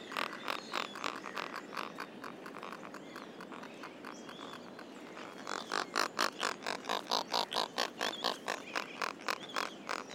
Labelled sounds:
Brown Noddy (Anous stolidus)
- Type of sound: call